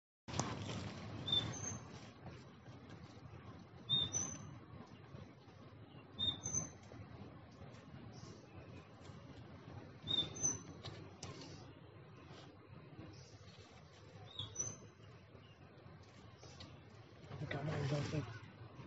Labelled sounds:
Large-billed Leaf Warbler (Phylloscopus magnirostris)
- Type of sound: song
- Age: adult
- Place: Bengaluru, Bangalore Urban, Karnataka, India
- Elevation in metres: 900
- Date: 2020-12-22 09:00